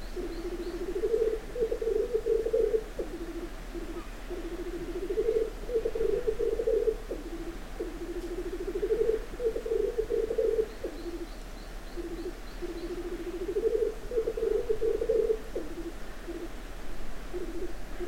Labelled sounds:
Black Grouse (Lyrurus tetrix)